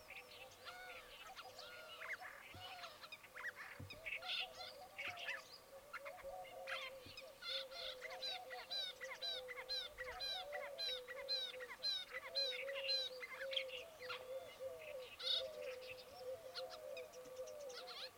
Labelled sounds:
Basra Reed Warbler (Acrocephalus griseldis)
- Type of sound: song